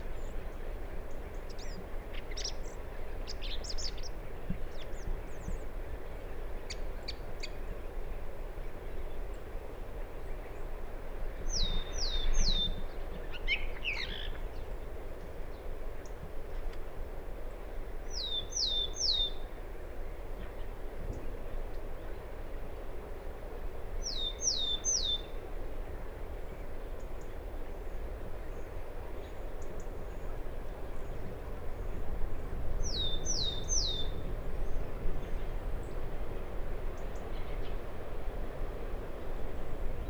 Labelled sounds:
Willow Tit (Poecile montanus)
- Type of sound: song